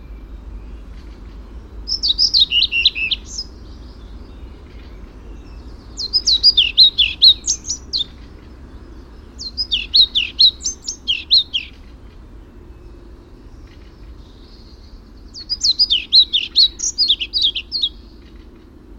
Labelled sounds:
European Pied Flycatcher (Ficedula hypoleuca)
- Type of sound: song